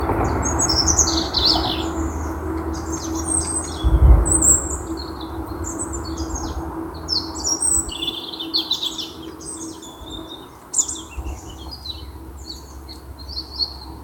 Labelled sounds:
European Robin (Erithacus rubecula)
- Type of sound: song
- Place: Osijek, Osijek Oblast, Osijek-Baranja County, Croatia
- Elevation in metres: 20
- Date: 2021-09-27 11:30